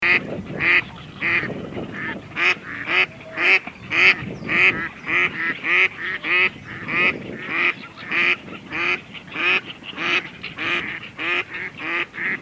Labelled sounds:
Eastern Spot-billed Duck (Anas zonorhyncha)
- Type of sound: call
- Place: Elsen Tasarkhai wetland, Tariat, Arkhangai, Mongolia
- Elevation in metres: 2100
- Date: 2017-06-02 11:40